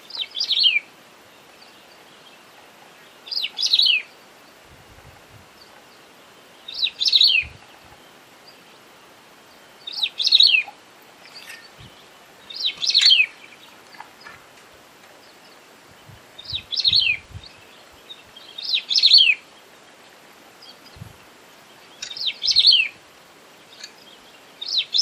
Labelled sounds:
Black-throated Saltator (Saltatricula atricollis)
- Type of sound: song
- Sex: male
- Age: adult
- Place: Setor Samambaia, mata seca, perto da UFG-Agronomia, Goiânia-Goiás, Brazil
- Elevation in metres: 750
- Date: 2019-10-22 8:50